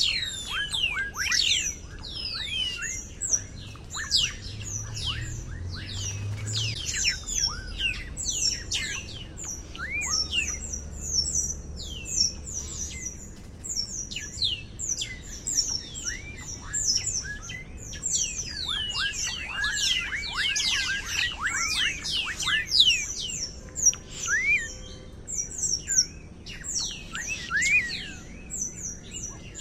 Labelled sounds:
Melodious Blackbird (Dives dives)